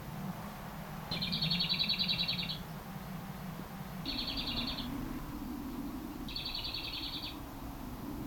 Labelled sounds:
Lesser Whitethroat (Curruca curruca)
- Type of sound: song
- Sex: male
- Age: adult
- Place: Arrondissement d'Abbeville (near Noyelles-sur-Mer), Somme, Hauts-de-France, France
- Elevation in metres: 10
- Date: 2021-04-29 10:50